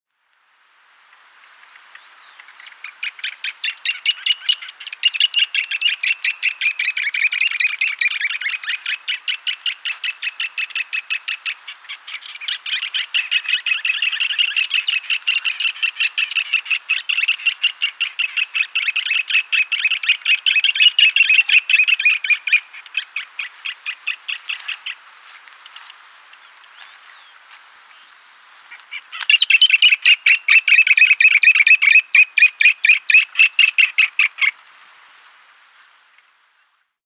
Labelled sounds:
White-throated Cacholote (Pseudoseisura gutturalis)
- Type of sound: song
- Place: Las Grutas, Rio Negro, Argentina
- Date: 2006-02-24